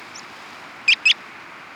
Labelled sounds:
European Rock Pipit (Anthus petrosus)
- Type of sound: call, social calls
- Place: Île-de-Sein, Finistère, Bretagne, France
- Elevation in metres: 0
- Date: 2019-10-09 09:00